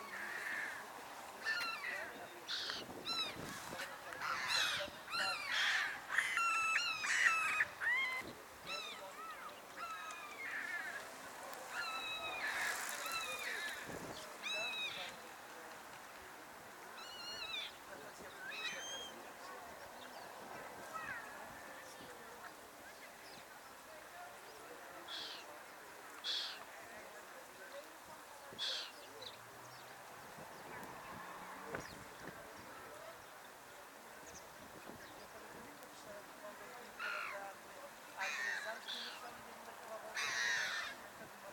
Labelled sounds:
Black-headed Gull (Chroicocephalus ridibundus)
- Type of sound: call
- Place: Estuário do Âncora, Caminha, Viana do Castelo, Portugal
- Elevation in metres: 0
- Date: 2022-01-21 17:42